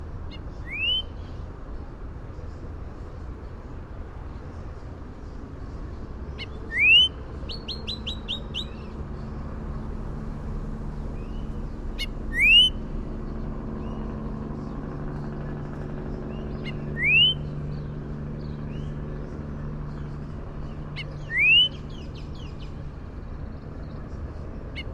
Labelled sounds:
Cinnamon-bellied Saltator (Saltator grandis)
- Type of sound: song
- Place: Centro administrativo colonia diezmo, Colima, Colima, Colima, Mexico
- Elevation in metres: 600
- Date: 2016-05-18 07:00